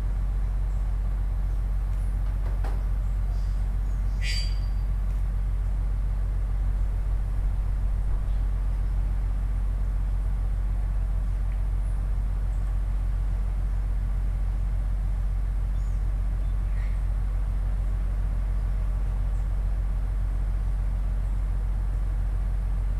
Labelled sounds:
Three-wattled Bellbird (Procnias tricarunculatus)
- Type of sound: song